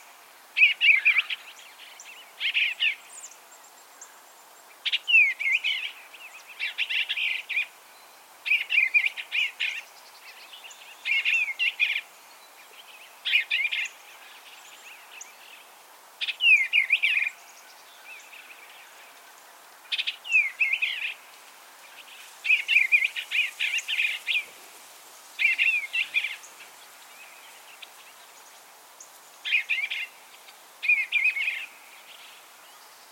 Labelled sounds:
Eastern Bluebird (Sialia sialis)
- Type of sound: song